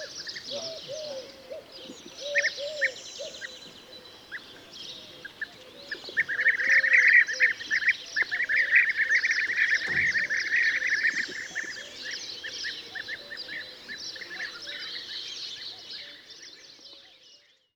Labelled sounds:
European Bee-eater (Merops apiaster)
- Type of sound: call